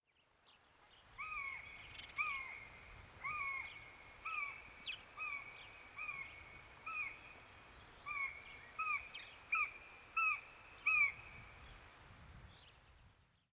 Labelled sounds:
Common Buzzard (Buteo buteo)
- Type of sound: call
- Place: Pampelonne, Tarn, Occitanie, France
- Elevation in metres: 380
- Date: 2018-04-01 13:00